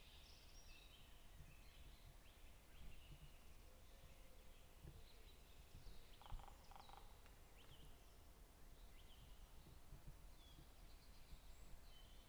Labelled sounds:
Northern Raven (Corvus corax)